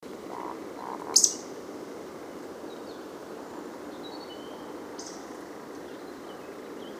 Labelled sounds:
Eurasian Woodcock (Scolopax rusticola)
- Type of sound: song
- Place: Haaksbergen, Berkelland, Gelderland, Netherlands
- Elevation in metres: 30
- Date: 2013-07-09 22:00